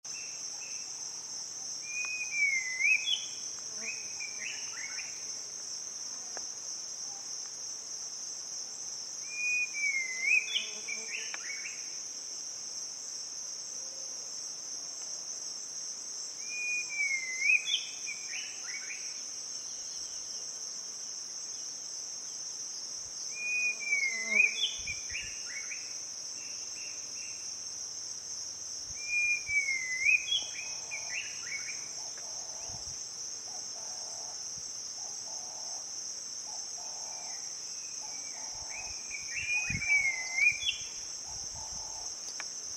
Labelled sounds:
Miombo Rock Thrush (Monticola angolensis)
- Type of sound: song
- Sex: male
- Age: adult
- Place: Dzalanyama Forest Reserve, Malawi
- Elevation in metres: 1200
- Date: 2019-11-11 16:30
- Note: Calling from a perch in the mid-story of miombo woodland